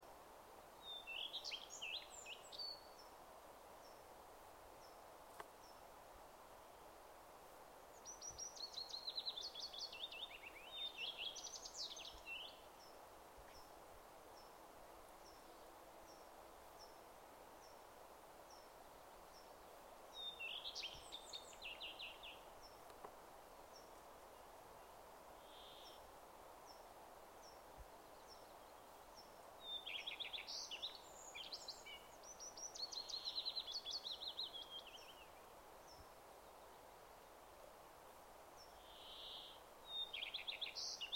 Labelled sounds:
Common Redstart (Phoenicurus phoenicurus)
- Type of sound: song
- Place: Ammarnas, Swedish Lapland, Sweden
- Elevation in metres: 677
- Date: 2009-06-19 10:01